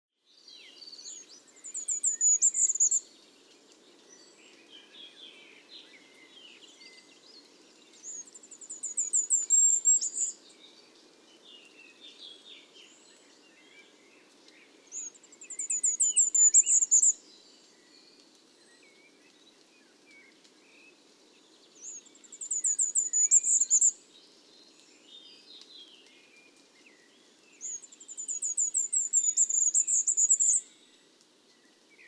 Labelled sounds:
Madeira Firecrest (Regulus madeirensis)
- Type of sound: song
- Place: Madeira, Madeira, Portugal
- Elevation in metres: 850
- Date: 2017-06-03 10:15